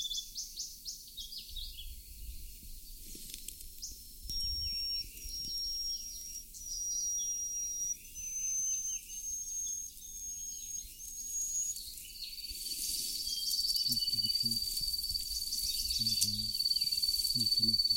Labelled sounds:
Yellow-bellied Bush Warbler (Horornis acanthizoides)
- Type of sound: song